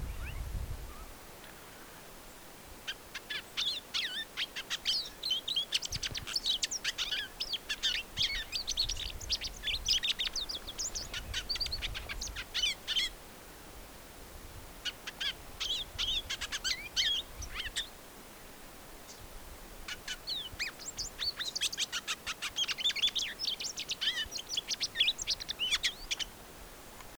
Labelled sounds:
Thick-billed Siskin (Spinus crassirostris)
- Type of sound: song